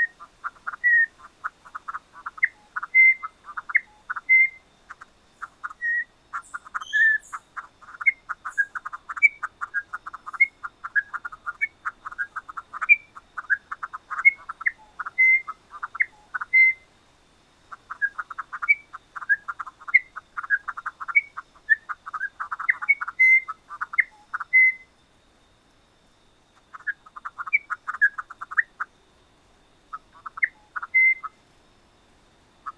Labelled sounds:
Song Wren (Cyphorhinus phaeocephalus)